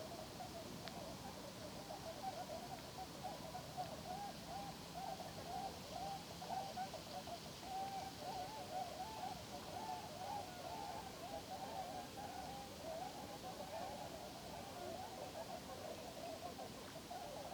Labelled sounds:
Tundra Swan (Cygnus columbianus)
- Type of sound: song
- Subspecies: bewickii
- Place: Radonvilliers, Aube, Grand Est, France
- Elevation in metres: 140
- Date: 2022-01-01 00:30